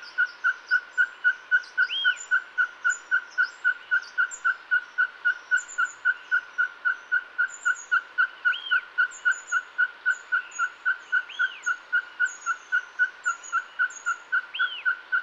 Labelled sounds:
Austral Pygmy Owl (Glaucidium nana)
- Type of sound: song